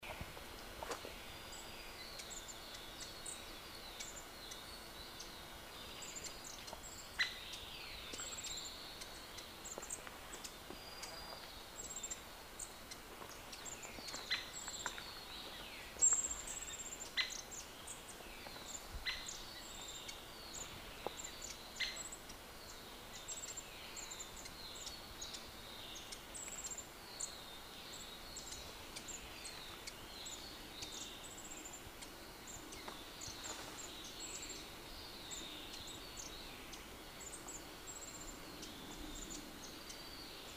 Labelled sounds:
Black-throated Bushtit (Aegithalos concinnus)
- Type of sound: call
- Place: Dasyeushan Forest Reserve, Taiwan
- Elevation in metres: 2600
- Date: 2009-04-24 07:00